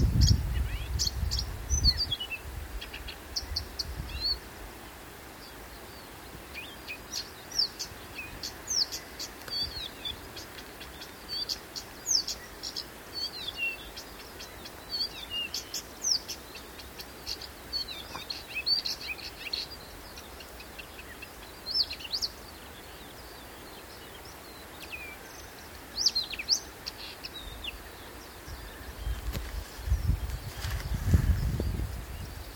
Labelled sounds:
Blyth's Reed Warbler (Acrocephalus dumetorum)
- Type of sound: song